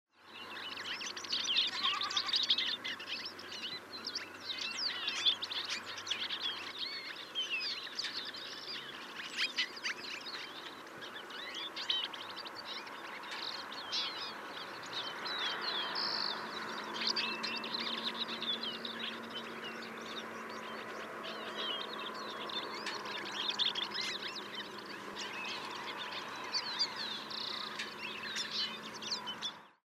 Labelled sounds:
Yellow-rumped Siskin (Spinus uropygialis)